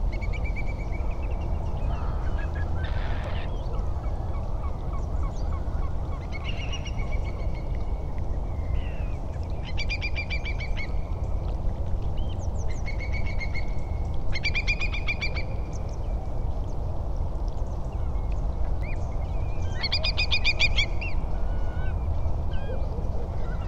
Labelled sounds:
Eurasian Whimbrel (Numenius phaeopus)
- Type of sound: flight call